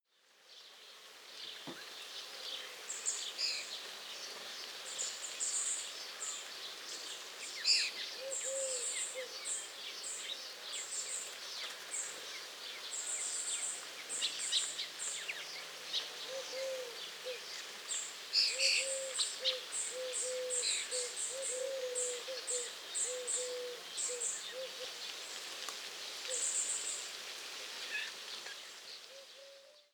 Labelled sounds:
Hawfinch (Coccothraustes coccothraustes)
- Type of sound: alarm call
- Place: Pusztaeldorado (near Tiszagyenda), Tiszafüred District, Jász-Nagykun-Szolnok, Hungary
- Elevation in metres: 80
- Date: 2021-07-08 6:42